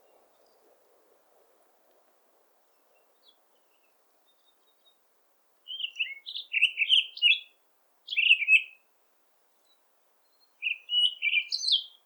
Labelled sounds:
Townsend's Solitaire (Myadestes townsendi)
- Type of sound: song
- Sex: male
- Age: adult
- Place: Sonora Pass Road, Mono County, California, United States
- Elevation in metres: 2600
- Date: 2020-06-03 18:30
- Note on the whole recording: Car noise on nearby road Tascam Dr-05 Audacity